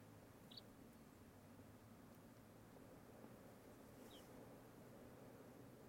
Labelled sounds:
Lapland Longspur (Calcarius lapponicus)
- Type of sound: call, flight call
- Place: Saint-Vaury, Creuse, Nouvelle-Aquitaine, France
- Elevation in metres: 550
- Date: 2020-10-23 12:40